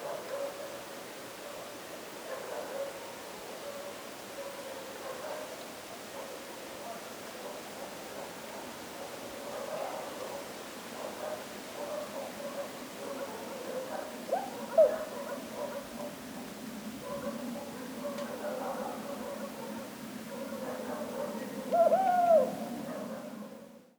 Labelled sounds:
Maghreb Owl (Strix mauritanica)
- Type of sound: song